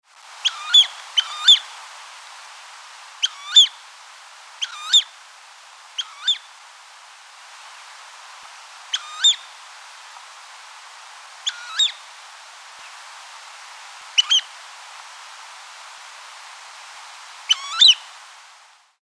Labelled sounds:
Chilean Flicker (Colaptes pitius)
- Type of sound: song
- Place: PN Lanin, Paso Tromen, Neuquen, Argentina
- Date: 2005-06-02